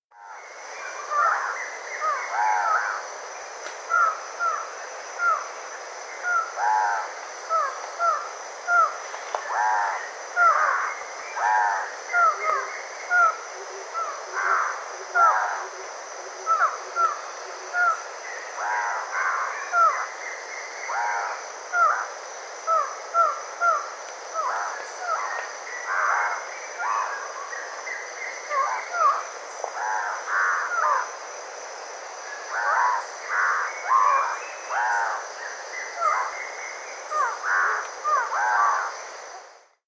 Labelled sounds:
White-shouldered Antshrike (Thamnophilus aethiops)
- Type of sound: ID certainty 100%. (Archiv. tape 545 side A track 146 seq. A)